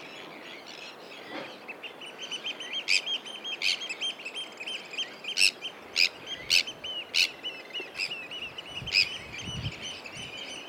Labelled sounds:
Sandwich Tern (Thalasseus sandvicensis)
- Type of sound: call